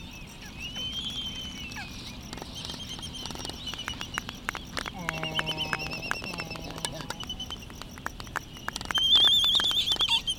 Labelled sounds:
Laysan Albatross (Phoebastria immutabilis)